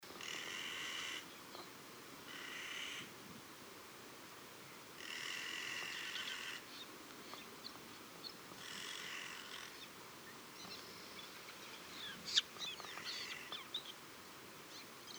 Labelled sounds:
Clark's Nutcracker (Nucifraga columbiana)
- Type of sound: song
- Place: Dechambeau Creek, NW Mono Basin, Mono County, California, United States
- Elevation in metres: 2100
- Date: 2017-04-21 08:30
- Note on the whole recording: quiet subsong with mimicry, try listening in headphones! I can hear DEJU, MOCH, SPTO, Cal. ground squirrel, and probably more mimicked. Noisier individual calling also